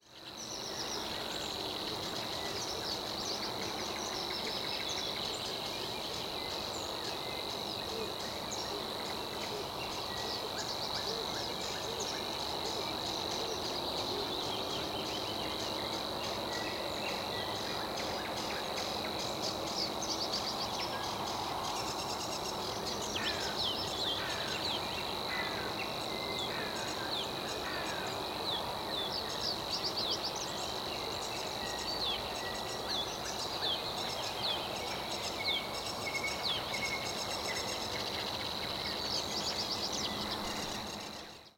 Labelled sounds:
Savi's Warbler (Locustella luscinioides)
- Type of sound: song
- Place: Viikki-Vanhankaupunginlahti, Helsinki, Uusimaa, Finland
- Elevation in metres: 0
- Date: 2018-05-12 05:45